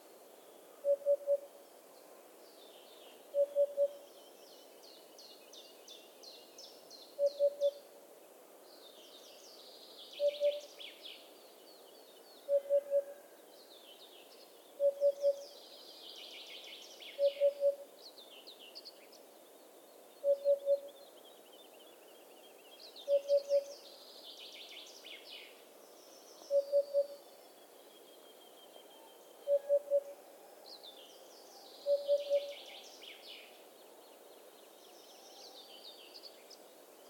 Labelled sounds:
Eurasian Hoopoe (Upupa epops)
- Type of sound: song
- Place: Gmina Izabelin, Kampinos national park, Poland
- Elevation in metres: 100
- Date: 2021-05-20 08:20